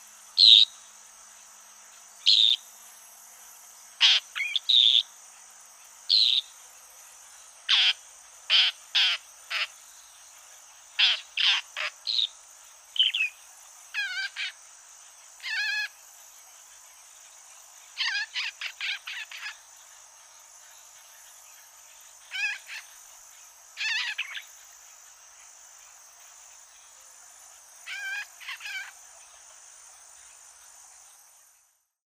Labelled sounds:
Loggerhead Shrike (Lanius ludovicianus)
- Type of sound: song